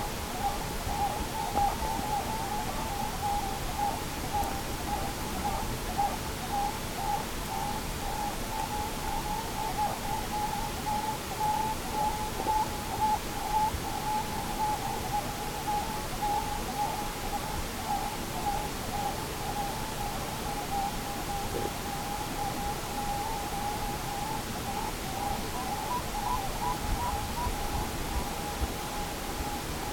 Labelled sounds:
Grey-breasted Seedsnipe (Thinocorus orbignyianus)
- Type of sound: song